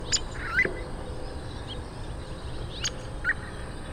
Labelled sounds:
Groove-billed Ani (Crotophaga sulcirostris)
- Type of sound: song
- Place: Privanzas Los Mochis Ahome, Sinaloa, Mexico
- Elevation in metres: 10
- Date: 2019-07-09 07:00